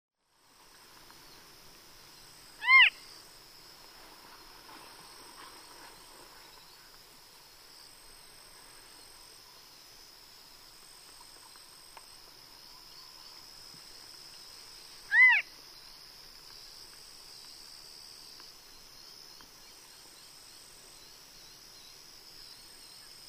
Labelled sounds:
Malagasy Harrier (Circus macrosceles)
- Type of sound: call
- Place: Bemanevika, Mahajanga, Madagascar
- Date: 2012-10-06 17:30